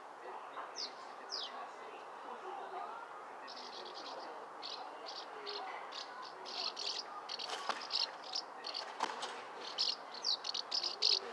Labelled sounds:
Common House Martin (Delichon urbicum)
- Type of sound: flight call